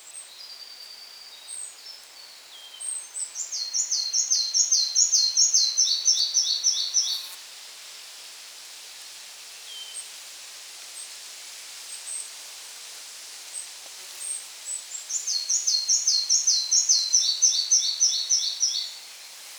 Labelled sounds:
Red-breasted Flycatcher (Ficedula parva)
- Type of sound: song